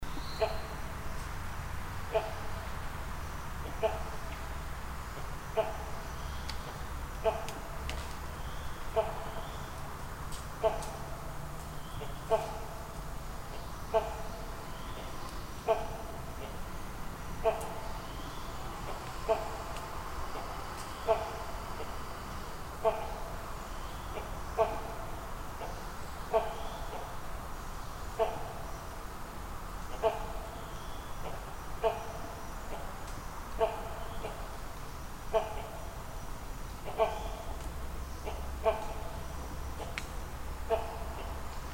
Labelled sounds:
Great Hornbill (Buceros bicornis)
- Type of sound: call
- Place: Khao Yai National Park, Nakhon Ratchasima, Thailand
- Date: 2012-12-09 09:06
- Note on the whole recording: Pair in canopy along km 33 trail, near access road. Not seen at moment of recording, but seen a few times before and after